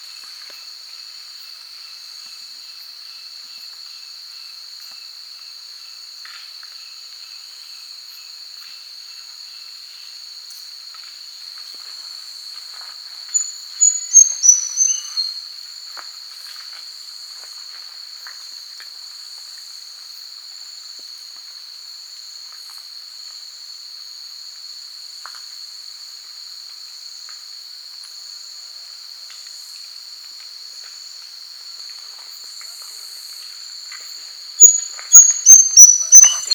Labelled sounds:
Rufous Fantail (Rhipidura rufifrons)
- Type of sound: song